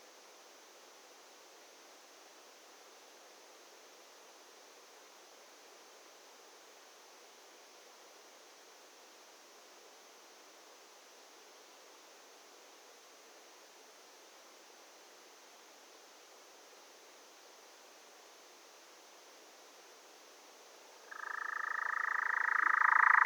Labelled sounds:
European Nightjar (Caprimulgus europaeus)